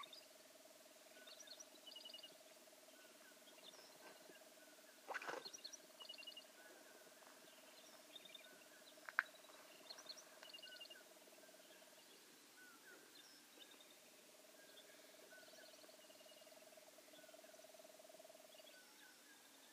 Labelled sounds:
Lesser Nighthawk (Chordeiles acutipennis)
- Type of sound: song